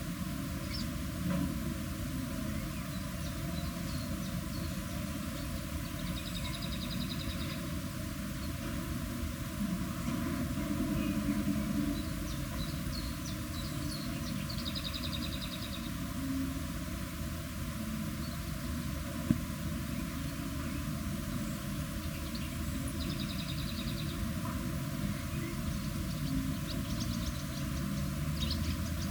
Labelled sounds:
Barn Swallow (Hirundo rustica)